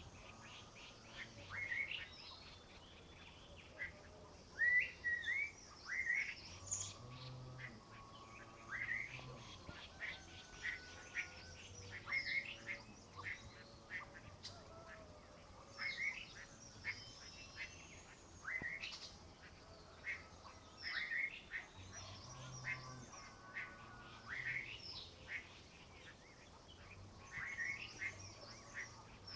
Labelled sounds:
Grey-sided Laughingthrush (Pterorhinus caerulatus)